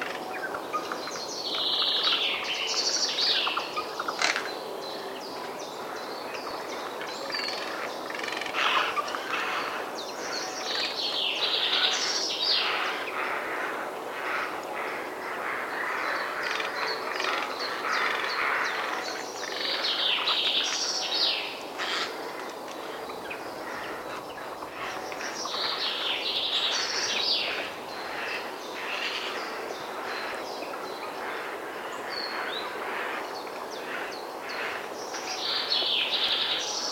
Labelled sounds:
Eurasian Jay (Garrulus glandarius)